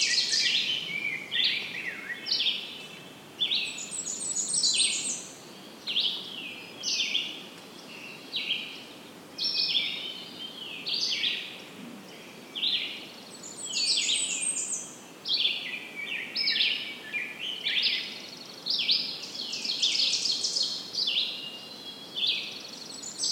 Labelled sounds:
Rose-breasted Grosbeak (Pheucticus ludovicianus)
- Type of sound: song